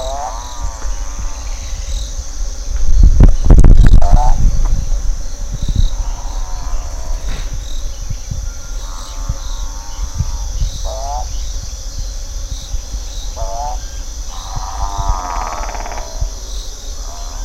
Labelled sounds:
Turquoise-browed Motmot (Eumomota superciliosa)
- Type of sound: song